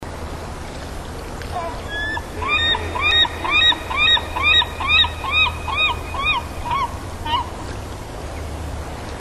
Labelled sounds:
Glaucous-winged Gull (Larus glaucescens)
- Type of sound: call
- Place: Oak Bay, British Columbia, Canada
- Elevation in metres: 0
- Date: 2011-12-09 16:00